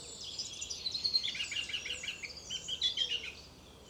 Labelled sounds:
Eurasian Blackcap (Sylvia atricapilla)
- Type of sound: aberrant, song
- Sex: male
- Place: Leersum, Utrechtse Heuvelrug, Utrecht, Netherlands
- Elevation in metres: 5
- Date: 2020-06-10 9:00
- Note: Same bird as XC569521, XC569515, XC569519, XC569516, XC569517, XC569518, XC569513, XC569512